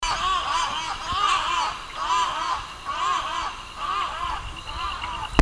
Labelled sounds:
Olive Ibis (Bostrychia olivacea)
- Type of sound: flight call
- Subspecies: olivacea
- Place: Tabou, Bas-Sassandra District, Ivory Coast
- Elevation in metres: 180
- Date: 2024-01-07 18:30
- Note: 2 birds flying over the river at dusk